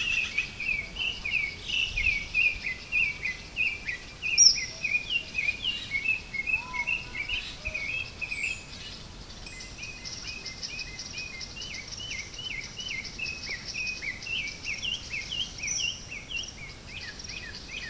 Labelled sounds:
African Thrush (Turdus pelios)
- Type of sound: song